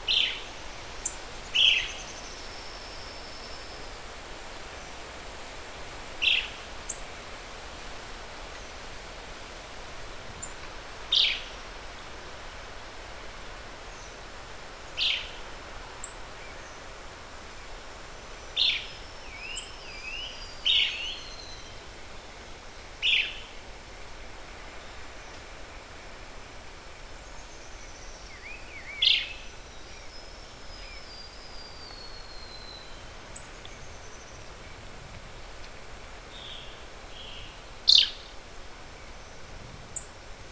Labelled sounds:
Scalloped Woodcreeper (Lepidocolaptes falcinellus)
- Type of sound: song